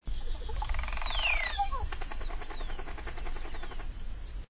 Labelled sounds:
Crested Oropendola (Psarocolius decumanus)
- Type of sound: song
- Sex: male
- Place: Yacuma, Beni Department, Bolivia
- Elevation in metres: 190
- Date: 1998-10-04 09:00
- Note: A solitary male oropendola displaying and singing